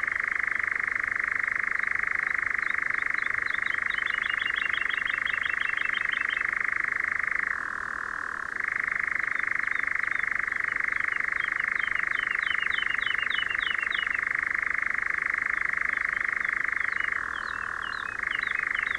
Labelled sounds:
European Nightjar (Caprimulgus europaeus)
- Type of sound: song